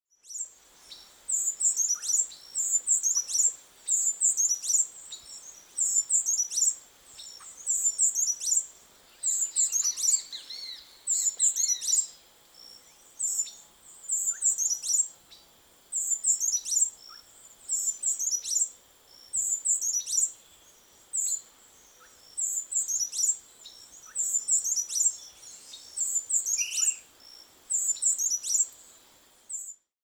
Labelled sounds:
Little Hermit (Phaethornis longuemareus)
- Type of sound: song
- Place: Awala-Yalimapo, digue, French Guiana
- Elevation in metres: 0
- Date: 2015-02-07 18:00